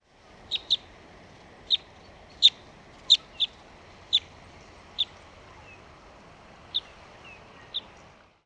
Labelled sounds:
Red Crossbill (Loxia curvirostra)
- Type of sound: flight call
- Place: Rönnholmen, Västerbottens län, Sweden
- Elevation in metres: 0
- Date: 2020-10-30 10:00